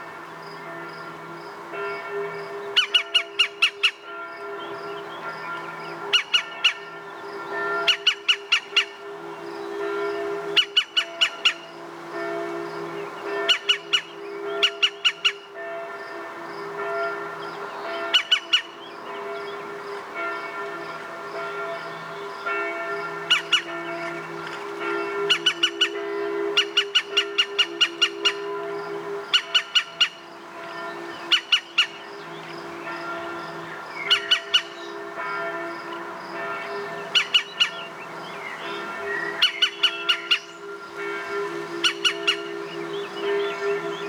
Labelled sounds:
European Green Woodpecker (Picus viridis)
- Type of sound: call